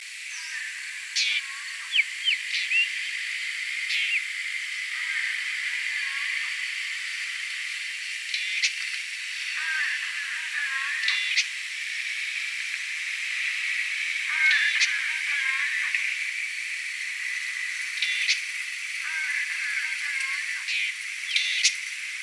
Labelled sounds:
Black Drongo (Dicrurus macrocercus)
- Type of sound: call
- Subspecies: cathoecus
- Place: Hainan Sheng, China
- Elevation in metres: 40
- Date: 2018-12-05 07:00